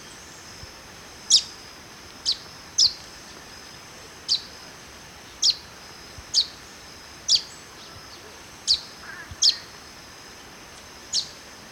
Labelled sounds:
Social Flycatcher (Myiozetetes similis)
- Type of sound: call